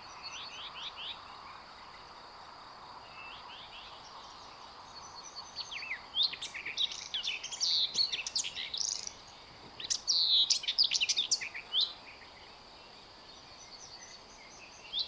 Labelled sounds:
Common Whitethroat (Curruca communis)